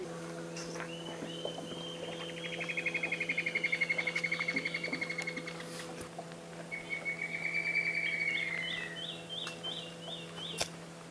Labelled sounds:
Straight-billed Woodcreeper (Dendroplex picus)
- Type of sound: song
- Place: Condomínio Mansões do Araguaia - Nova Crixás, Goiás, Brazil
- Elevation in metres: 240
- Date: 2023-10-14 12:51